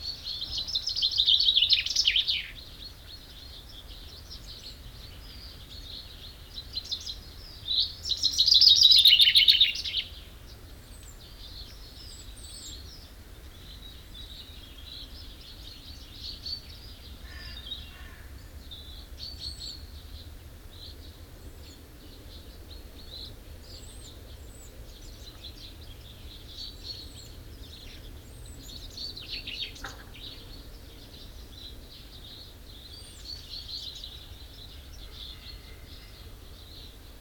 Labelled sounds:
Common Chaffinch (Fringilla coelebs)